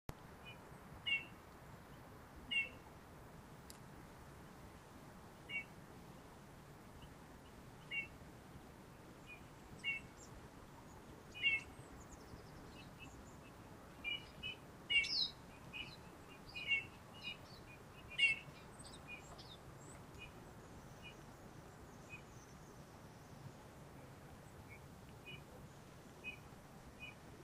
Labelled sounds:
Eurasian Bullfinch (Pyrrhula pyrrhula)
- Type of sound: call
- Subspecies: pyrrhula
- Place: Oder-Spree (near Storkow (Mark)), Brandenburg, Germany
- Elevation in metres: 40
- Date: 2015-11-21 07:55